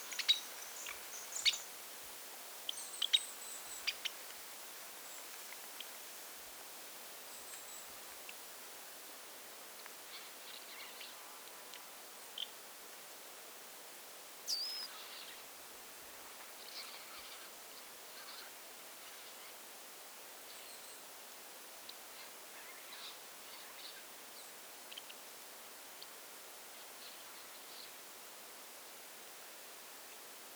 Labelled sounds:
Crag Chilia (Ochetorhynchus melanurus)
- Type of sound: call